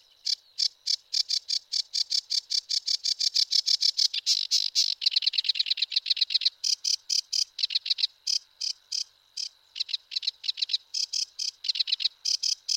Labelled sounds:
Sedge Warbler (Acrocephalus schoenobaenus)
- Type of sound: song